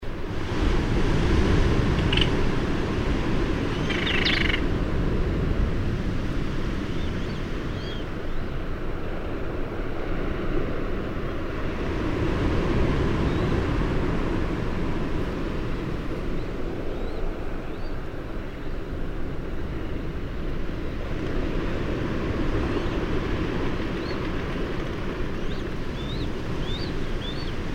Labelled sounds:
Black Noddy (Anous minutus)
- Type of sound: call
- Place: Praia do Sancho, Fernando de Noronha archipelago - PE, Brazil
- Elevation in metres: 0
- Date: 2003-07-08 06:44
- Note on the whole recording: woodland and scrub at top of 50 m cliff - natural calls (incl. begging calls by young) of birds in tree on edge of cliff with several nests and birds arriving and leaving